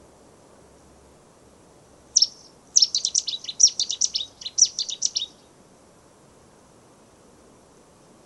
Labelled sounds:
Cetti's Warbler (Cettia cetti)
- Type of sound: song
- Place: Cahore Marsh, Ireland
- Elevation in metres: 0
- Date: 2022-04-25 19:00